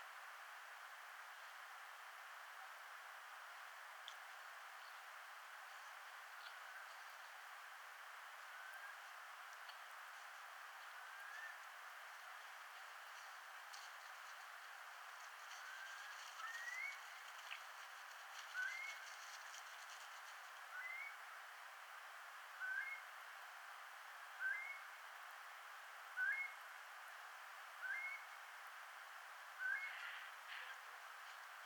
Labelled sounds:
Eurasian Curlew (Numenius arquata)
- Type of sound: nocturnal flight call